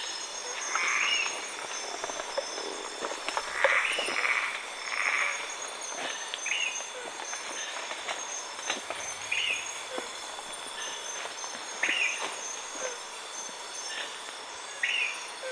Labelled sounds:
Wallace's Owlet-nightjar (Aegotheles wallacii)
- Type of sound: call